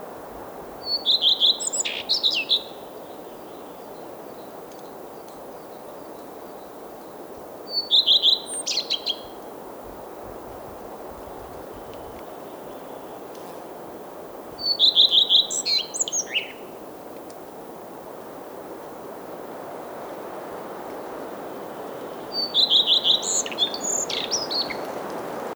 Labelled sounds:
Common Redstart (Phoenicurus phoenicurus)
- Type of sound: song